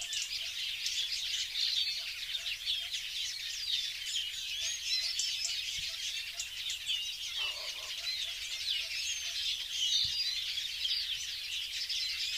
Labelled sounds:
Common Linnet (Linaria cannabina)